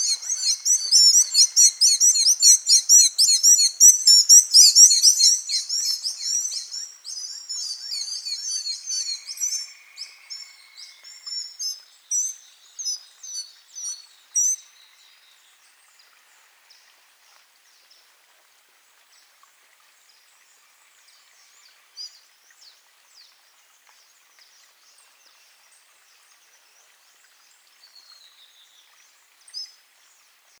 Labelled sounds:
Hooded Mountain Tanager (Buthraupis montana)
- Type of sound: song